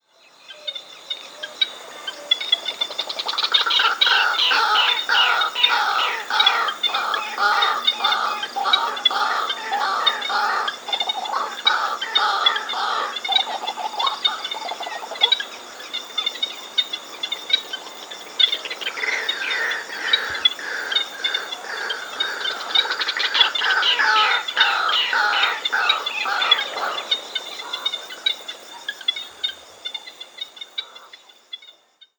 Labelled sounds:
White-breasted Waterhen (Amaurornis phoenicurus)
- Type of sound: call
- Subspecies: phoenicurus
- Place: Thai Samakkhi Village, Amphoe Wang Nam Khiao, Chang Wat Nakhon Ratchasima, Thailand
- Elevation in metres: 440
- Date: 2018-05-05 18:29